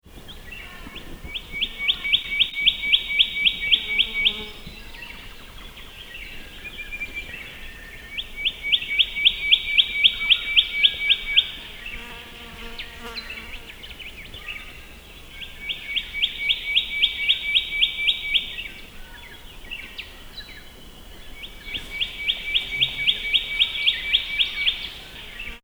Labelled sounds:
Spotted Quail-thrush (Cinclosoma punctatum)
- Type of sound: call, song
- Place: Capertee Valley, NSW, Australia
- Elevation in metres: 400
- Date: 2016-10-30 12:30
- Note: Male calling from elevated rocky ledge. Both male and female birds observed